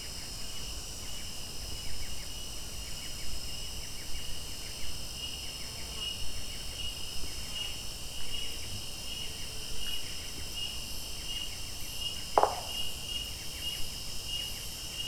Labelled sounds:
Robust Woodpecker (Campephilus robustus)
- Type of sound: drumming